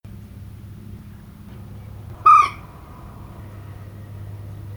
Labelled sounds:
Common Moorhen (Gallinula chloropus)
- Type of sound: call
- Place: Área Metropolitana de Sevilla (near Isla Mayor), Sevilla, Andalucía, Spain
- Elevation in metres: 0
- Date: 2018-08-07 07:23